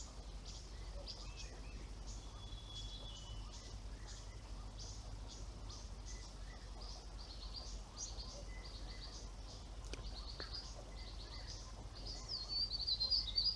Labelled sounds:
Verditer Flycatcher (Eumyias thalassinus)
- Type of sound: song